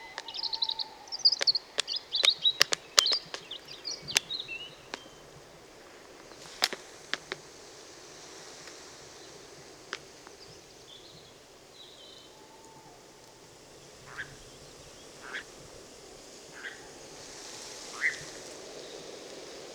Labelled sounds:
European Nightjar (Caprimulgus europaeus)
- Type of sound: flight call
- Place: Rochefort-en-Yvelines, Yvelines, Île-de-France, France
- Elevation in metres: 110
- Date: 2020-05-16 21:00